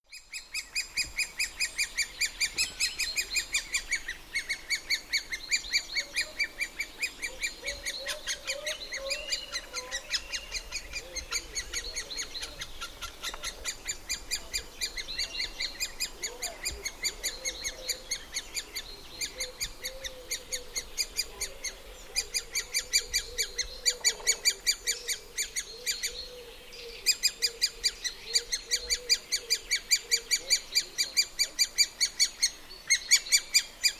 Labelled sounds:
Great Spotted Woodpecker (Dendrocopos major)
- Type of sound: begging call
- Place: Sõmerpalu, Sõmerpalu Parish, Võru maakond, Estonia
- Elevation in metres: 80
- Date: 2017-06-24 07:30